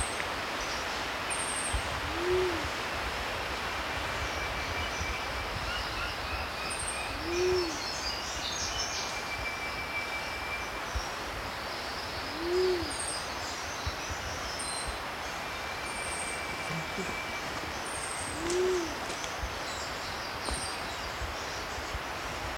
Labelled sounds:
White-bibbed Fruit Dove (Ptilinopus rivoli)
- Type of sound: song